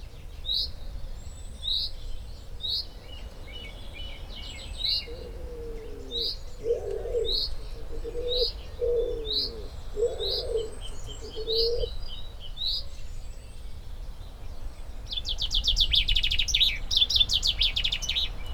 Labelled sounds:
Common Chaffinch (Fringilla coelebs)